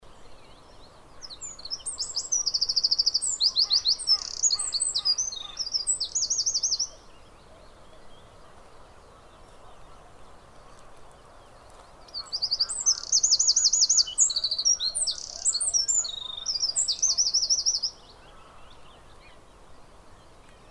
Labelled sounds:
Eurasian Wren (Troglodytes troglodytes)
- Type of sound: song
- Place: Meijendel, Zuid-Holland, Netherlands
- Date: 2010-04-16 7:30
- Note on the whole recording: In low shrub along main cycle track near the Den Haag-side park entrance